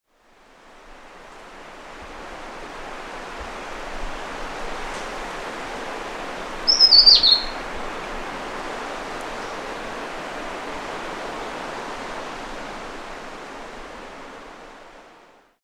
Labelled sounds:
Chestnut-headed Tesia (Cettia castaneocoronata)
- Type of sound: song
- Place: Mount Fansipan, Vietnam
- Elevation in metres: 2800